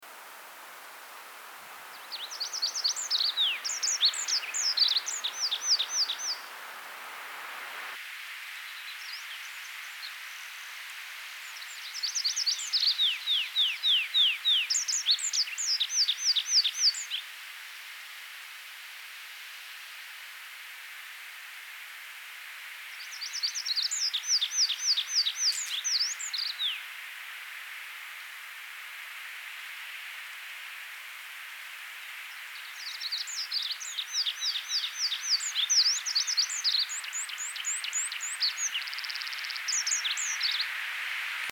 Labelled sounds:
Olive-backed Pipit (Anthus hodgsoni)
- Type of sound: song
- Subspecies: yunnanensis
- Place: Mongonmorit, Tov, Mongolia
- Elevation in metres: 2000
- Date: 2017-06-07 06:55